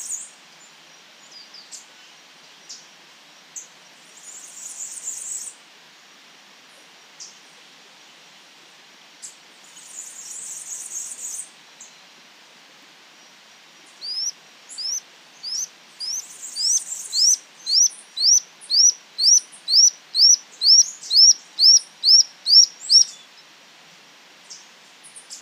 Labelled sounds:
Lanceolated Monklet (Micromonacha lanceolata)
- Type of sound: song